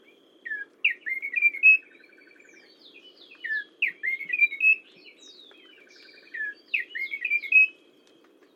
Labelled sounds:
Munchique Wood Wren (Henicorhina negreti)
- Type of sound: song
- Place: PNN Tatamá - Cerro Montezuma, Colombia
- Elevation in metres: 2400
- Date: 2017-01-15 07:00